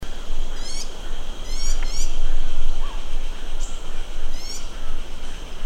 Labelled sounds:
White-naped Yuhina (Yuhina bakeri)
- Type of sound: call
- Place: Eaglenest Wildlife Sanctuary, Arunachal Pradesh, India
- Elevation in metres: 1300
- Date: 2011-04-21 12:25